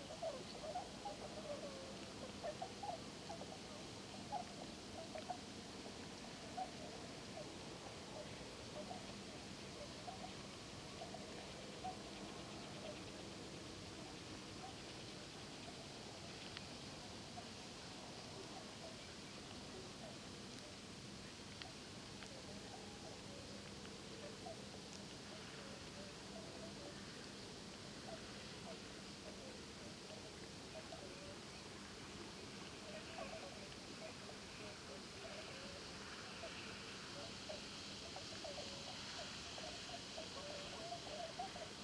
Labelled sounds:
Tundra Swan (Cygnus columbianus)
- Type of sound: nocturnal flight call